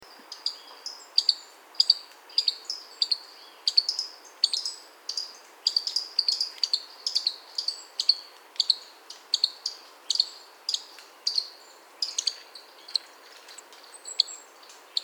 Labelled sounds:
White-throated Treerunner (Pygarrhichas albogularis)
- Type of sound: call
- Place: Reserva Nacional Altos de Lircay, VII Region., Chile
- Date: 2010-02-02 08:50